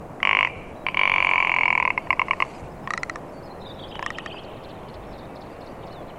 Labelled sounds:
Rock Ptarmigan (Lagopus muta)
- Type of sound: song
- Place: Hemavan, Västerbottens län, Sweden
- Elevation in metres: 850
- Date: 2016-06-07 00:00
- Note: SNR 41dB(ISO/ITU)